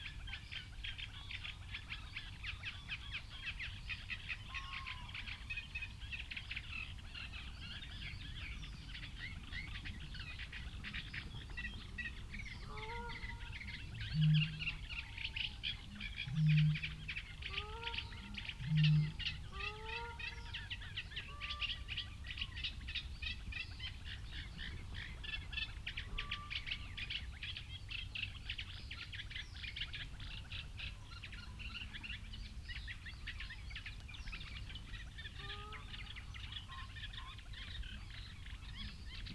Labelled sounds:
Eurasian Bittern (Botaurus stellaris)
- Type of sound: song